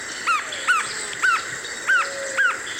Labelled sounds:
Black-crested Antshrike (Sakesphorus canadensis)
- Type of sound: call
- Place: Macouria, Pointe liberté, French Guiana
- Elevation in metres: 10
- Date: 2023-02-19 07:30